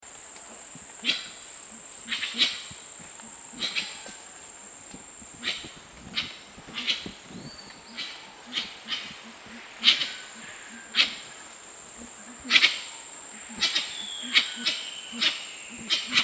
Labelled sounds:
Grey-winged Trumpeter (Psophia crepitans)
- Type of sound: call, song
- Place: Amajari, State of Roraima, Brazil
- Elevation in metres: 130
- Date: 2019-02-02 07:30